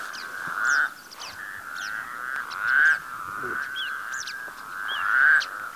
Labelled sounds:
Blyth's Pipit (Anthus godlewskii)
- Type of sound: call, flight call
- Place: Lamaiin Hiid, Saikhan-Ovoo, Dundgovi, Mongolia
- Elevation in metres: 1300
- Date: 2023-05-26 10:00